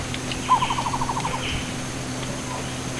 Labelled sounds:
Cocha Antshrike (Thamnophilus praecox)
- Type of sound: song
- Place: La Selva Lodge, Sucumbios/Napo, Ecuador
- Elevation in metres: 230
- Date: 1991-02-12